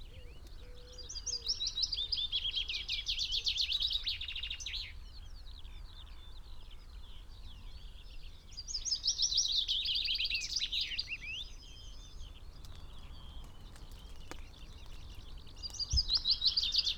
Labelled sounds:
Willow Warbler (Phylloscopus trochilus)
- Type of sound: song